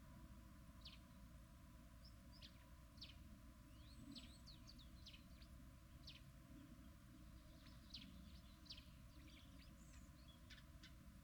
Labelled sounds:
Song Thrush (Turdus philomelos)